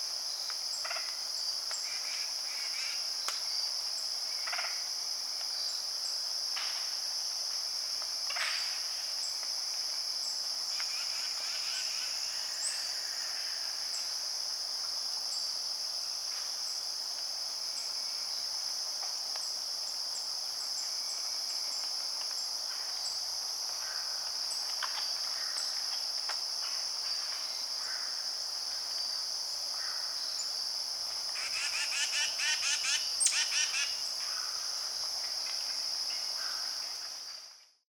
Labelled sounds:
Red-headed Woodpecker (Melanerpes erythrocephalus)
- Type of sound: call